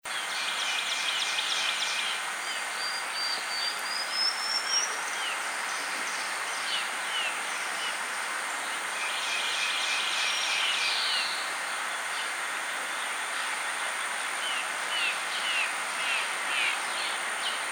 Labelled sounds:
Prairie Warbler (Setophaga discolor)
- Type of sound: song
- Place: Baton Rouge, East B. R. Parish, LA, United States
- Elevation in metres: 10
- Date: 2012-03-30 10:55
- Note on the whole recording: Natural song from a male (seen well) about 15 m up in water oak in suburban neighborhood. Note 'clear' voice